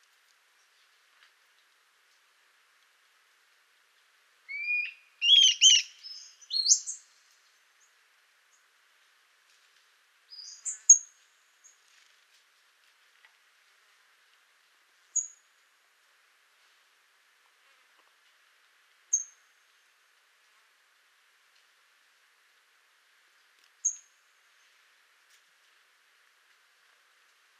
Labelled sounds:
Dusky-capped Flycatcher (Myiarchus tuberculifer)
- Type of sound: call